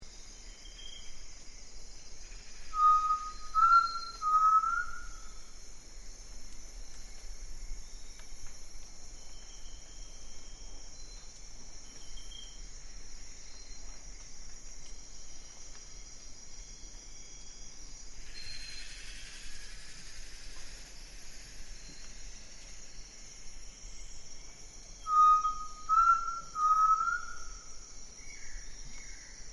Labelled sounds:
Undulated Tinamou (Crypturellus undulatus)
- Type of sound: song
- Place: Yachana Reserve, Napo, Ecuador
- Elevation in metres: 355
- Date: 2011-03-02 06:20
- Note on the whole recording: bird not seen. singing from very close, again near volunteer dormitories. Probably the same individual as in XC105681